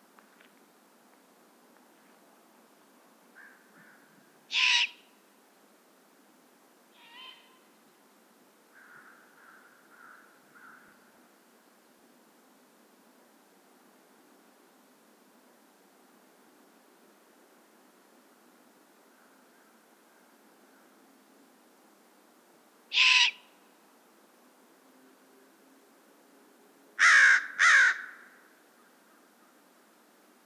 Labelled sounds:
Great Horned Owl (Bubo virginianus)